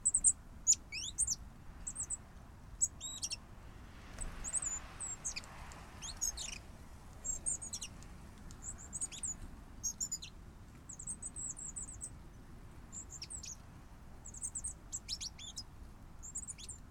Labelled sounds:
Goldcrest (Regulus regulus)